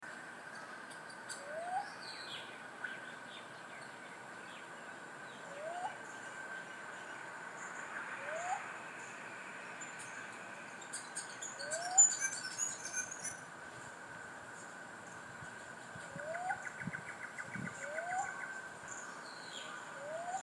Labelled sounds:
Brown Cuckoo-Dove (Macropygia phasianella)
- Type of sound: call
- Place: Bilambil Heights, New South Wales, Australia
- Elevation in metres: 20
- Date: 2012-08-20 08:00